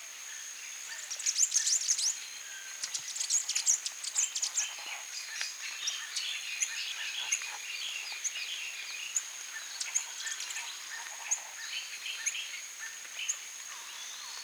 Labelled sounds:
White-eared Conebill (Conirostrum leucogenys)
- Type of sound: call, song
- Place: Quebrada Madrigal, Cambao, Cundinamarca, Colombia
- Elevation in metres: 220
- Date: 2022-08-06 07:51
- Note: DCB 853-9e